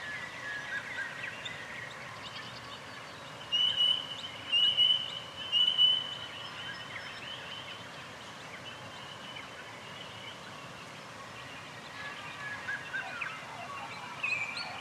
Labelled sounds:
Noisy Miner (Manorina melanocephala)
- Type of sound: dawn song